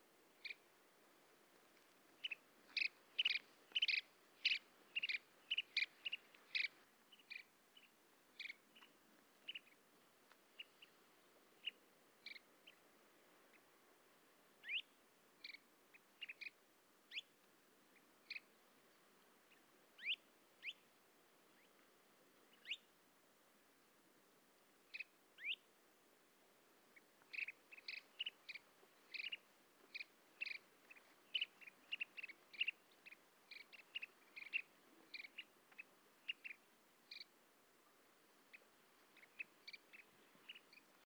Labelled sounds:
Kentish Plover (Charadrius alexandrinus)